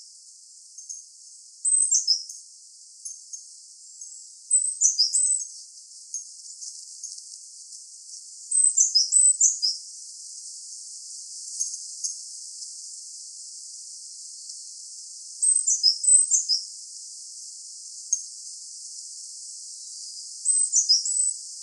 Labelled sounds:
Great Tit (Parus major)
- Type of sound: call